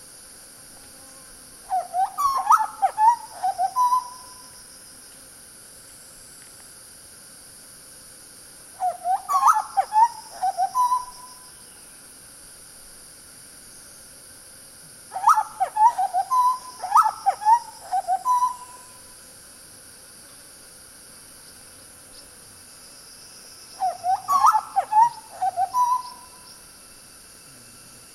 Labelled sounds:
Large Scimitar Babbler (Erythrogenys hypoleucos)
- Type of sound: call
- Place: Kaeng Krachan National Park, KM 26-29, Phetchaburi, Thailand
- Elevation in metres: 900
- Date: 2013-12-11 12:00